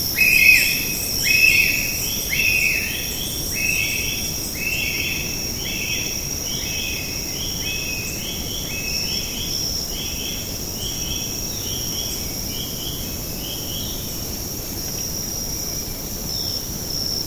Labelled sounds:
Crested Eagle (Morphnus guianensis)
- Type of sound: call